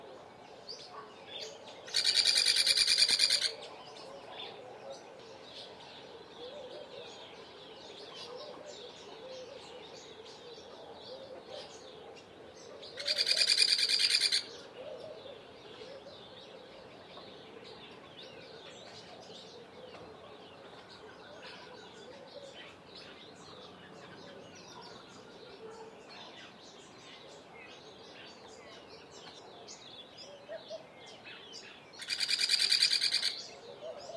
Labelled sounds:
Cardinal Woodpecker (Dendropicos fuscescens)
- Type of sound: call
- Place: Grahamstown, Western District, Eastern Cape, South Africa
- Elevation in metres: 600
- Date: 2018-10-18 06:30
- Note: Bird seen foraging and calling from a large tree in a suburban garden in the early morning in spring